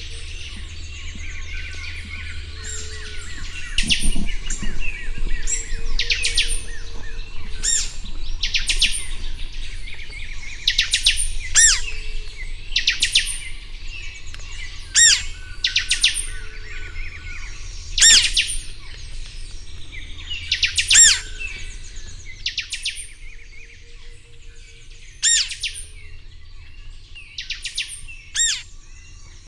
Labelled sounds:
Black-throated Grosbeak (Saltator fuliginosus)
- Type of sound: call